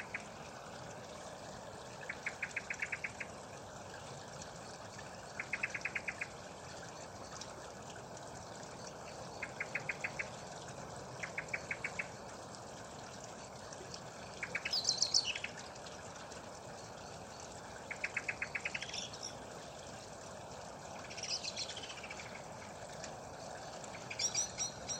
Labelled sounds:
Common Blackbird (Turdus merula)
- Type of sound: alarm call